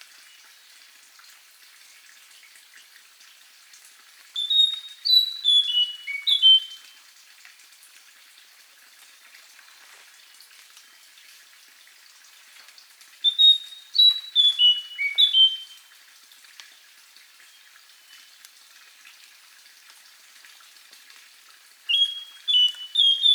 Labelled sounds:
Lesser Ground Robin (Amalocichla incerta)
- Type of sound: song